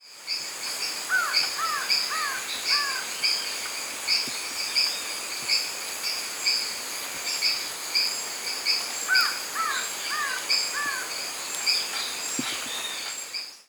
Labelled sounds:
Barred Antshrike (Thamnophilus doliatus)
- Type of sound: call
- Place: Route de Guatemala (Kourou), French Guiana
- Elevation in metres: 10
- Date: 2020-02-21 17:30